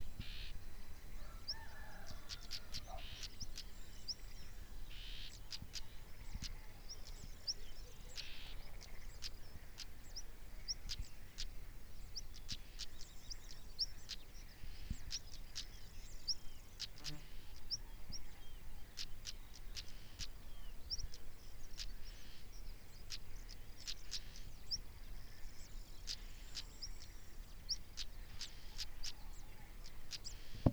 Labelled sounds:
African Stonechat (Saxicola torquatus)
- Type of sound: call
- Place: Cotelo, Portugal
- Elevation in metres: 1000
- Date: 2022-06-16 06:32